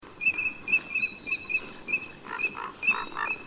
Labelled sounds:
Eurasian Teal (Anas crecca)
- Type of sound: flight call
- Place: Noteć Forest (near Chlebowo), Wielkopolskie Voivodeship, Poland
- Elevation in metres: 70
- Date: 2014-04-12 08:00
- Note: habitat: swamp, old peat mine holes filled up with water, surrounded by temperate coniferous forest